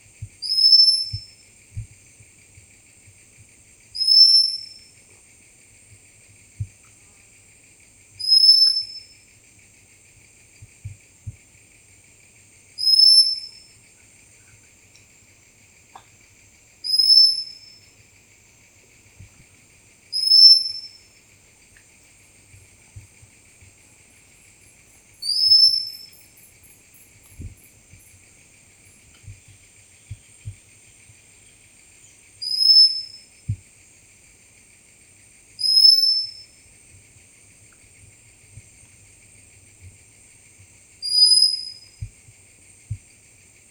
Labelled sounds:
Black-faced Hawk (Leucopternis melanops)
- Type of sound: call